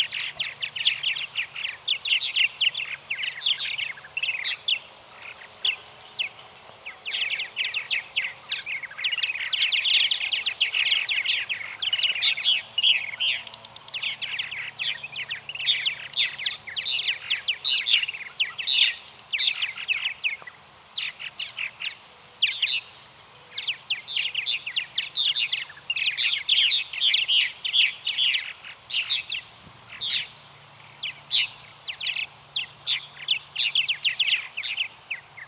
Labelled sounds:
Purple Martin (Progne subis)